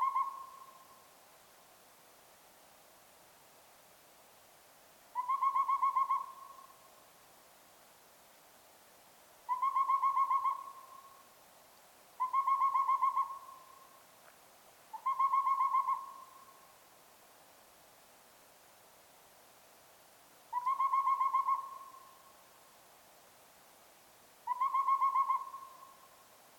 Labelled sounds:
Boreal Owl (Aegolius funereus)
- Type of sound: song